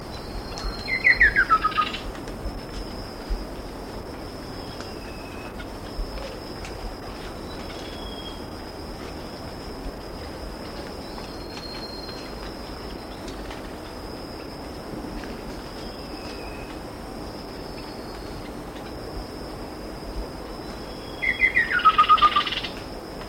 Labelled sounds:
Crescent-chested Babbler (Cyanoderma melanothorax)
- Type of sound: song
- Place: Java; Cibodas, Indonesia
- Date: 1999-01-23
- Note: Previously published on AVoCet as AV5622. Certainty: slightly less than 100%. ID determined by: not specifically indicated; recordist normally sees birds recorded and indicates if any question; similar in quality to XC cuts but more steeply descending. GPS: Estimate from GoogleEarth. Habitat: in highly degraded forest with scattered tall trees. could be calls